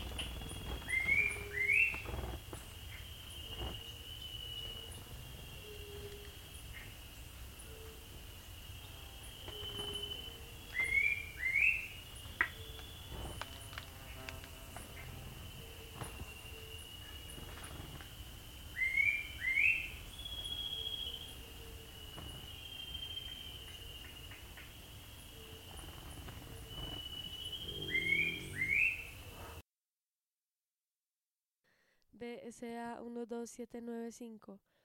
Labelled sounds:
Santa Marta Antpitta (Grallaria bangsi)
- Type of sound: song